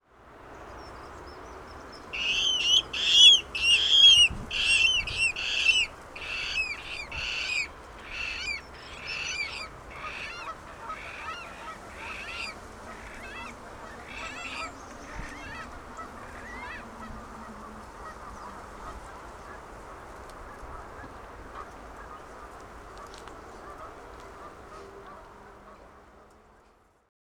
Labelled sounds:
Water Rail (Rallus aquaticus)
- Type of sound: call
- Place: Queen Elizabeth Olympic Park, Stratford, United Kingdom
- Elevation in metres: 10
- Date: 2016-01-30 08:00